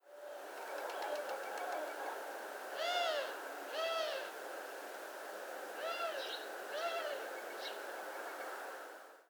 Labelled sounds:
Eurasian Collared Dove (Streptopelia decaocto)
- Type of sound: flight call
- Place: Tychy Hetmańska (near Tychy), Tychy, śląskie, Poland
- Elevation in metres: 260
- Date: 2020-02-09 07:27